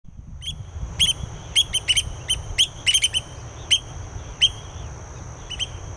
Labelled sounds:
American Oystercatcher (Haematopus palliatus)
- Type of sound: flight call
- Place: Balneário Rincão, Santa Catarina state, Brazil
- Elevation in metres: 0
- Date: 2012-12-30 15:00